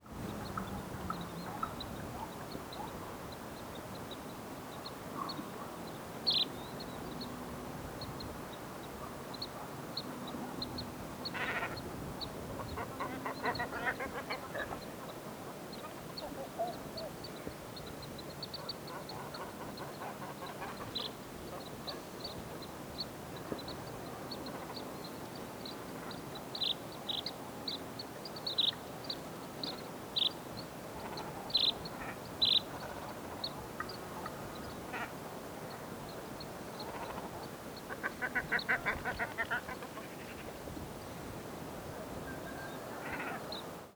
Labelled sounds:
Little Stint (Calidris minuta)
- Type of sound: call
- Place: Castro Marim (near Vila Real de Santo António), Castro Marim, Faro, Portugal
- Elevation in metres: 0
- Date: 2019-10-25 17:04